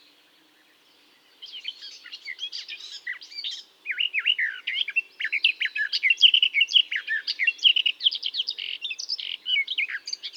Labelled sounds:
Garden Warbler (Sylvia borin)
- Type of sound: song